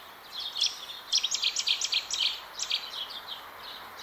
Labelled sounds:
Cetti's Warbler (Cettia cetti)
- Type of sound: song
- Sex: male
- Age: adult
- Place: Lefkada (near Nikiana), Ionian Islands, Decentralized Administration of Peloponnese, Western Greece and the Ionian, Greece
- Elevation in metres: 0
- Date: 2022-06-04 14:00